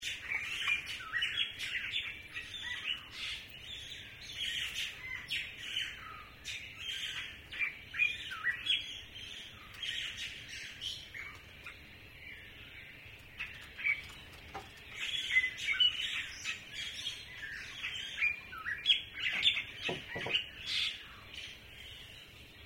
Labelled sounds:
Cape Starling (Lamprotornis nitens)
- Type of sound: song
- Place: Berg-en-dal Camp Kruger National Park, South Africa
- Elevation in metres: 350
- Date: 2008-10-07 05:45